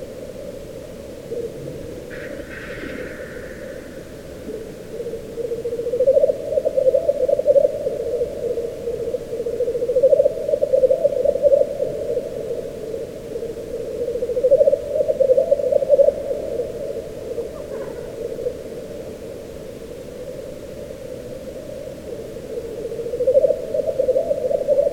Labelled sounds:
Black Grouse (Lyrurus tetrix)
- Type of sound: song